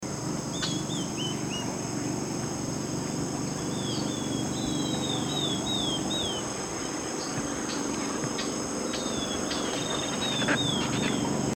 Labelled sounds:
Chestnut-crowned Becard (Pachyramphus castaneus)
- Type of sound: call
- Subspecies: amazonus
- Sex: male
- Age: adult
- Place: Careiro, Amazonas, Brazil
- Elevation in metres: 20
- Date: 2020-07-09 16:00